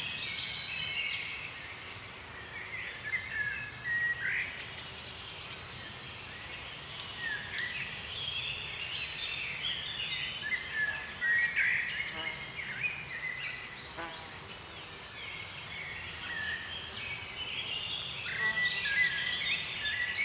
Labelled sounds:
Collared Flycatcher (Ficedula albicollis)
- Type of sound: song